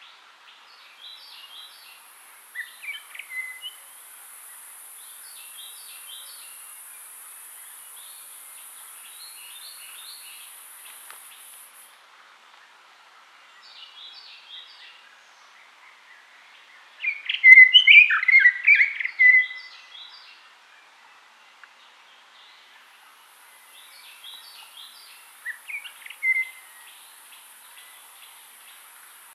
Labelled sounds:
Chorister Robin-Chat (Cossypha dichroa)
- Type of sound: song